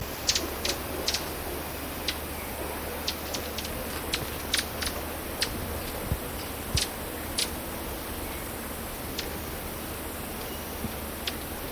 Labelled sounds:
Emperor Fairywren (Malurus cyanocephalus)
- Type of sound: song
- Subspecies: cyanocephalus
- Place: Tangguh, West Papua, Indonesia
- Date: 2002-03-25 11:00